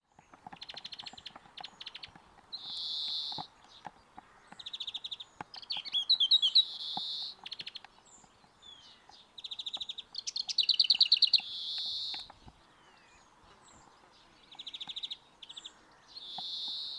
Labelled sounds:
Lesser Whitethroat (Curruca curruca)
- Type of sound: song
- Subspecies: curruca
- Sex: male
- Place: Gurranabraher, Cork City, County Cork, Ireland
- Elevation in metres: 70
- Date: 2020-06-01 09:13
- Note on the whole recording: Two different song strophe types from a presumed male Lesser Whitethroat in an area of potential breeding habitat. This bird was within 5km of the above location, the precise location is withheld, at least for now, in case the bird is part of a breeding pair. No deliberate playback was attempted, so as not to disturb the bird, and it was singing and showing occasionally anyway, but it may have reacted to my brief listen back to a recording of it from a few minutes previously to see how it came out. I stopped that listen immediately in case that this had prompted a reaction. Interestingly, as well as the more typical 'rattle' strophes, this bird also habitually threw in another song strophe type reminiscent of a Coal Tit, perhaps, and which could be dismissed as 'just a tit' if heard out of context from an unseen bird. Whether this is innate, and part of the normal 'vocabulary' of the species, or actual mimicry of a Coal Tit, I don't know. Lesser Whitethroat is a scarce passage migrant in Ireland, mainly being found on headlands and islands, and is commoner in autumn than spring, though always a good find anywhere. Sporadic breeding records have been proven, and the incidence of singing birds in spring seems to be increasing, but, of course, the twin combination of low observer density and reduced effort away from the hotspots could lead to under-recording of the true picture. In this case, I may not have walked by the area in which the bird is holding territory were it not for travel restrictions due to COVID-19, and certainly wouldn't have found it had it not sang. It effectively didn't show at all when found on 30th May, bar for one flight view. Notch filter applied below 250Hz, fade in and out applied also